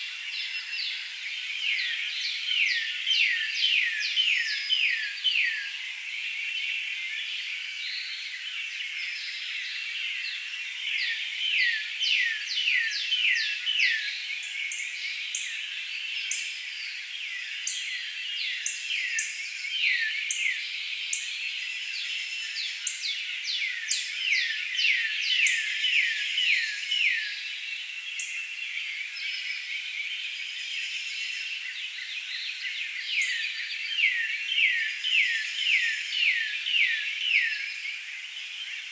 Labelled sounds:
Northern Cardinal (Cardinalis cardinalis)
- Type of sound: song
- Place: Hendrix Habitat - Fairview, Williamson County, Tennessee, United States
- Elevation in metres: 260
- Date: 2020-06-01 05:00